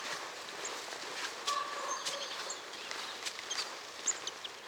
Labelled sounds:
Great Tit (Parus major)
- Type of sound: flight call
- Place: Gif-sur-Yvette, Essonne, Île-de-France, France
- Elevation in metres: 70
- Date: 2020-01-11 08:30